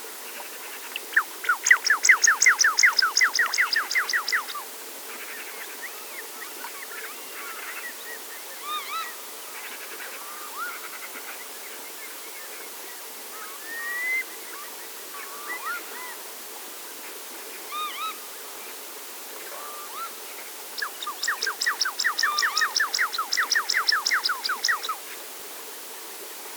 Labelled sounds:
Common Shelduck (Tadorna tadorna)
- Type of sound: song
- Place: Ringvalkjosen, Brensholmen, Tromsø, Troms Og Finnmark, Norway
- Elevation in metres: 0
- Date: 2021-05-01 07:00